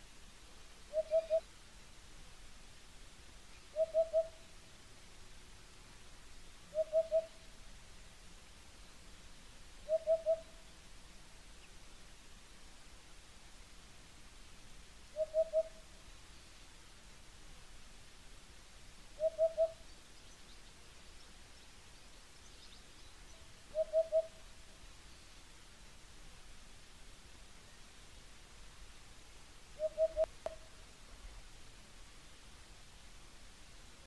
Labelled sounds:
Eurasian Hoopoe (Upupa epops)
- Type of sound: song